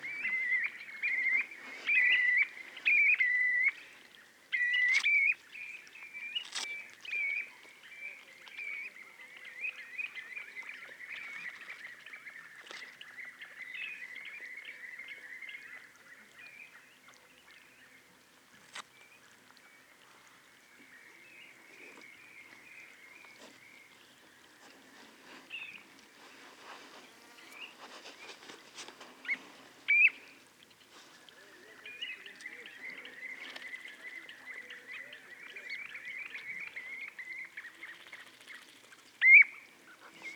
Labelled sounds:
Common Ringed Plover (Charadrius hiaticula)
- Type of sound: alarm call, call, flight call, song
- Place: Dragey-Ronthon, Manche, Normandy, France
- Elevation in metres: 10
- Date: 2019-08-24 22:00